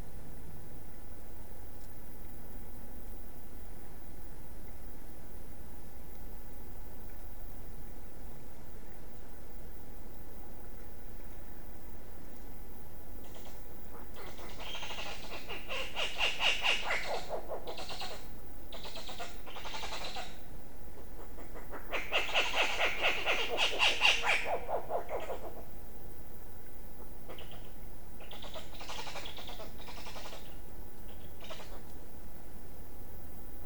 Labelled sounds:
Rufous-legged Owl (Strix rufipes)